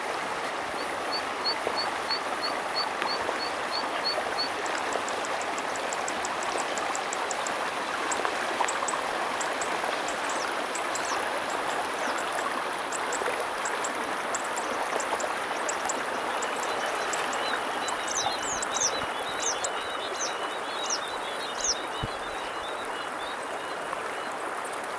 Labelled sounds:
Zitting Cisticola (Cisticola juncidis)
- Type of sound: song
- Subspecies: tinnabulans
- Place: Taiwan, Hualien County, Taiwan Province
- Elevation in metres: 80
- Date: 2020-04-11 08:46